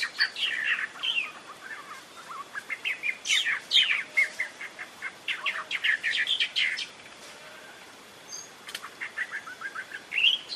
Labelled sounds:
Long-tailed Mockingbird (Mimus longicaudatus)